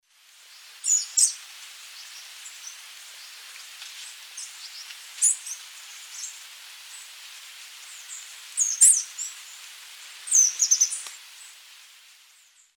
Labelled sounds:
Lacrimose Mountain Tanager (Anisognathus lacrymosus)
- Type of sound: call
- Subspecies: palpebrosus
- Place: Napo: upper Cordillera de los Huacamayos, Ecuador
- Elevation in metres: 2250